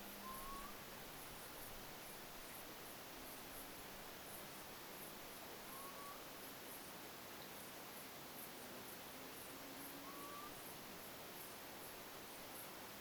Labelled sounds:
Little Owl (Athene noctua)
- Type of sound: call